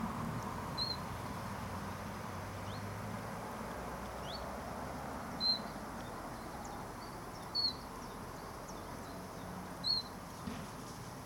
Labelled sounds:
Common Chiffchaff (Phylloscopus collybita)
- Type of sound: call
- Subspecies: tristis
- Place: Arrondissement de Saintes (near Saintes), Charente-Maritime, Nouvelle-Aquitaine, France
- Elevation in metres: 0
- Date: 2022-03-06 17:00